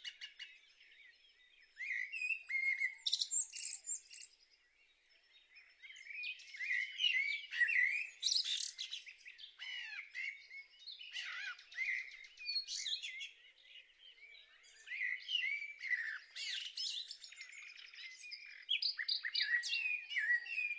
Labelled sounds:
Common Blackbird (Turdus merula)